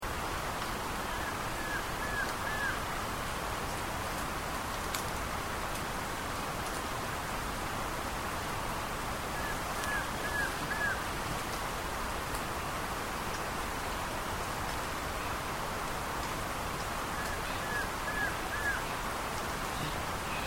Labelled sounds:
Masked Trogon (Trogon personatus)
- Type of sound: song
- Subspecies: temperatus
- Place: La Libertad, Cañar, Ecuador
- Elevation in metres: 3000
- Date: 2002-08-09 10:15